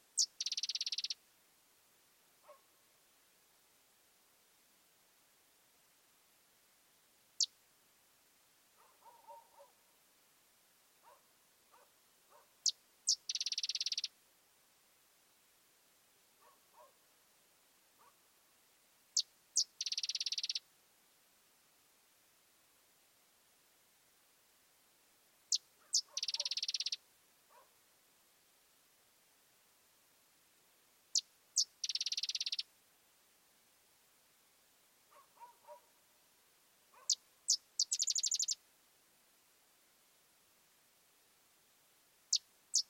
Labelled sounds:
Sedge Wren (Cistothorus stellaris)
- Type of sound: song